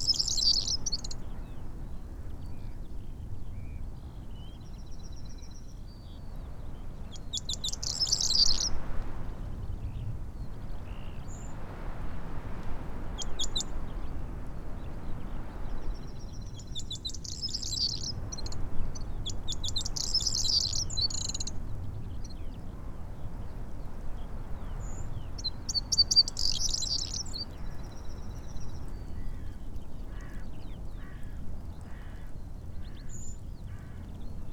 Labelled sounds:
Corn Bunting (Emberiza calandra)